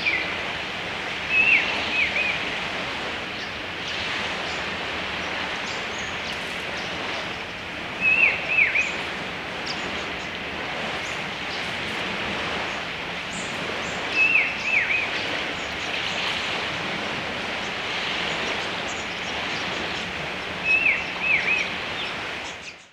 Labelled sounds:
Dusky Robin (Melanodryas vittata)
- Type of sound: song